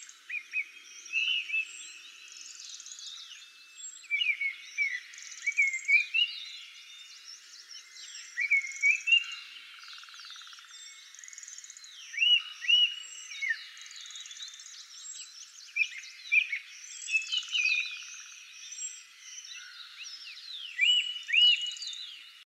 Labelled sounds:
Grey-winged Blackbird (Turdus boulboul)
- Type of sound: song